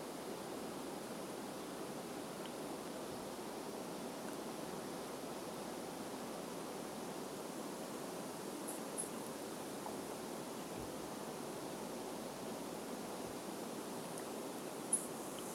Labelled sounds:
Rifleman (Acanthisitta chloris)
- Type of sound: call